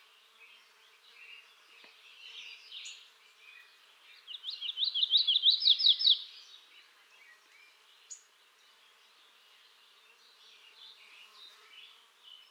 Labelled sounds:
Painted Whitestart (Myioborus pictus)
- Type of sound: song